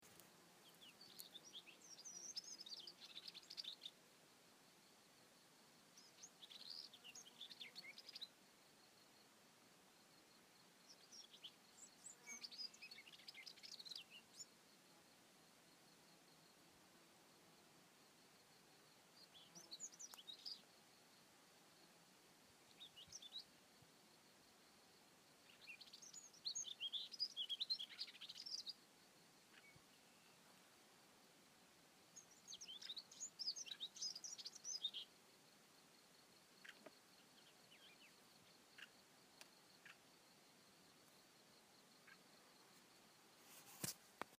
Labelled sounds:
Bewick's Wren (Thryomanes bewickii)
- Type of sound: song
- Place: Yerington, Lyon County, Nevada, United States
- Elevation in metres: 1300
- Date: 2015-06-19 06:00
- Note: At first I thought this was a House Wren because the song sounded very strange and not like a typical BEWR (or at least as typical as Bewick's Wrens can be). I eventually saw the bird and confirmed that it was a BEWR. It's possible this was a first year bird learning its song but I think it's a little early for a bird at that stage of development considering the breeding stage of most of the wrens in the area. More likely is that it was an adult just kind of singing to itself. The bird was in a dense riparian shrub about 5-10ft from me. Weather was about 90F and sunny